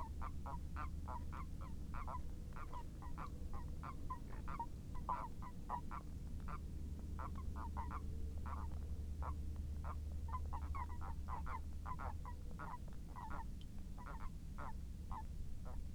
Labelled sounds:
Common Toad (Bufo bufo)
- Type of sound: advertisement call